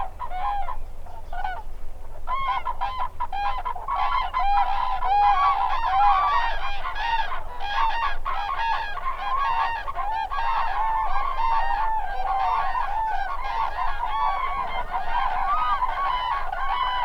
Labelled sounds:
Common Crane (Grus grus)
- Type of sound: call